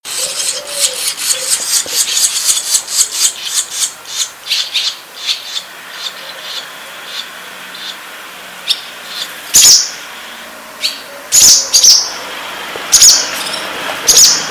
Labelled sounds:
Barn Swallow (Hirundo rustica)
- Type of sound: adult feeding babies
- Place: Nordfriesland (near Friedrichstadt), Schleswig-Holstein, Germany
- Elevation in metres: 0
- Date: 2018-07-31 11:00